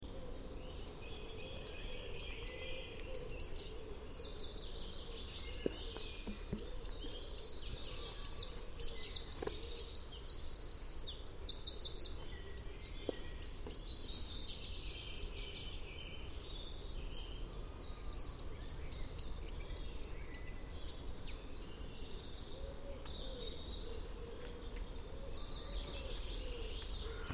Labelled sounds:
Goldcrest (Regulus regulus)
- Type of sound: Song
- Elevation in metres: 122
- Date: 2010-05-13 07:30